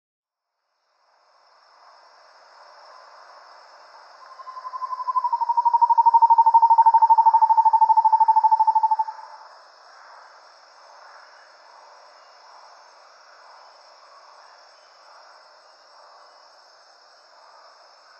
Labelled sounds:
Foothill Screech Owl (Megascops roraimae)
- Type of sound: song
- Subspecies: roraimae
- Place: Brownsberg, Brokopondo, Suriname
- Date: 2014-03-18 20:30